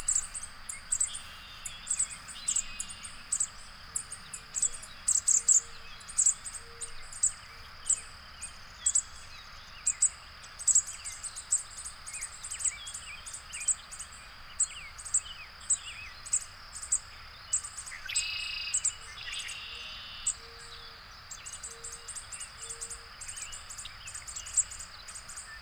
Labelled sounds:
Chipping Sparrow (Spizella passerina)
- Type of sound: call
- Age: juvenile
- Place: Upper Moreland Township (near Bryn Athyn), Montgomery County, Pennsylvania, United States
- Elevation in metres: 80
- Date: 2012-05-24 09:30